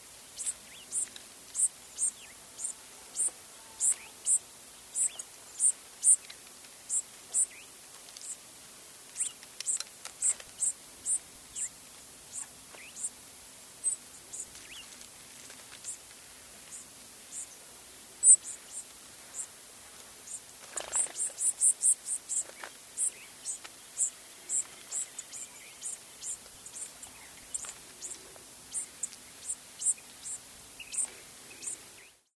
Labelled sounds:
Black-chinned Sparrow (Spizella atrogularis)
- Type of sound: begging call